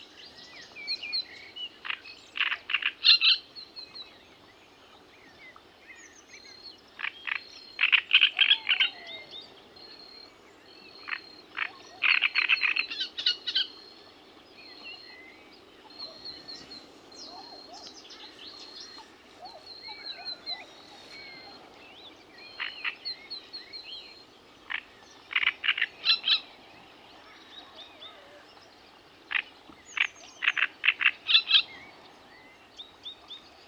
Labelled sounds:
Great Reed Warbler (Acrocephalus arundinaceus)
- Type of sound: song
- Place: Rogliano, Haute-Corse, Corse, France
- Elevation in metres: 0
- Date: 2023-05-03 09:00